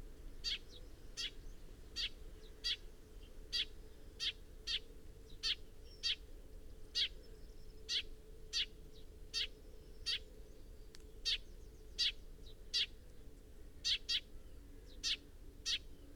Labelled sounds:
Eurasian Tree Sparrow (Passer montanus)
- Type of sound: call